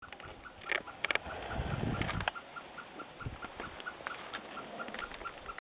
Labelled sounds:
Blackish Tapaculo (Scytalopus latrans)
- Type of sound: call, song
- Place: Ciudad Bolívar, Antioquia, Colombia
- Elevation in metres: 2700
- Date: 2017-01-10 12:30